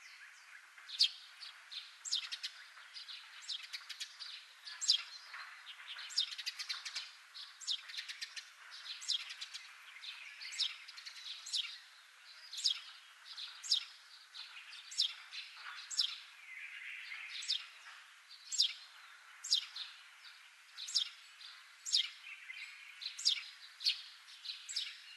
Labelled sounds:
Eurasian Tree Sparrow (Passer montanus)